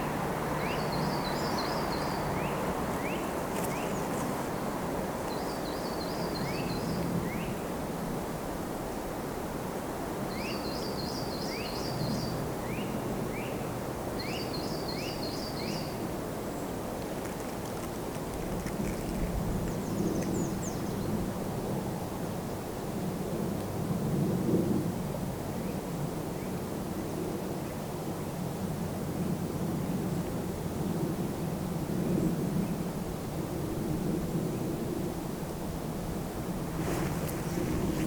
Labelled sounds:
Coal Tit (Periparus ater)
- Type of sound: song